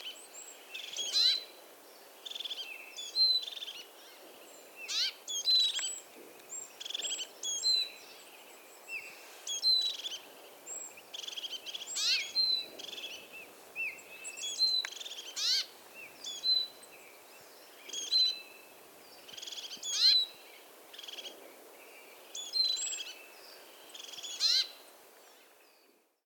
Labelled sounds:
Brambling (Fringilla montifringilla)
- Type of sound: call
- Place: Grünenbergpass, Bern, Switzerland
- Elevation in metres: 1600
- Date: 2021-04-05 09:00